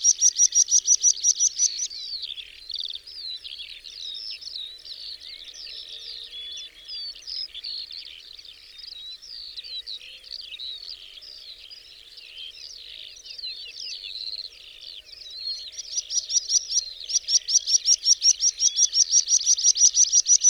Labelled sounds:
Meadow Pipit (Anthus pratensis)
- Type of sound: song